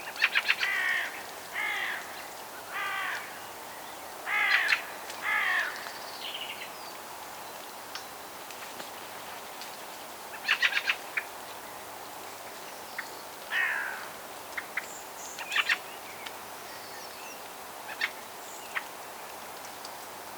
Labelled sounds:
Fieldfare (Turdus pilaris)
- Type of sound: call